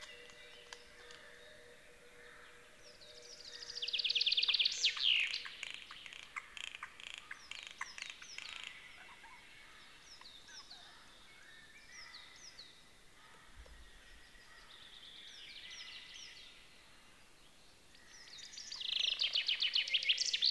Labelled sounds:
Spotted Nutcracker (Nucifraga caryocatactes)